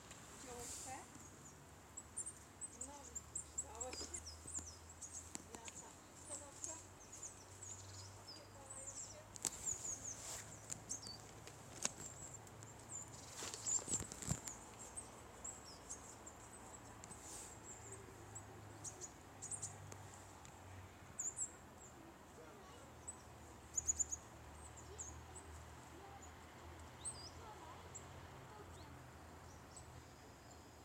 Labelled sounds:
Coal Tit (Periparus ater)
- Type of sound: call
- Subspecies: ater
- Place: Gmina Kęty (near Kęty), Powiat oświęcimski, Małopolskie, Poland
- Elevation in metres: 280
- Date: 2022-10-20 13:01